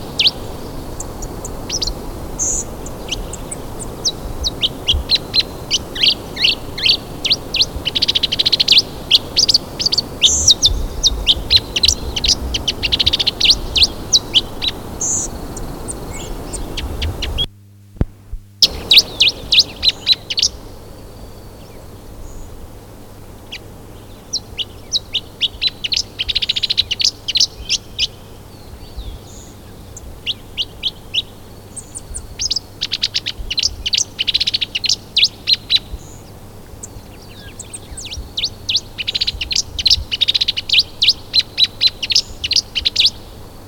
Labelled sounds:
Citron-headed Yellow Finch (Sicalis luteocephala)
- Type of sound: song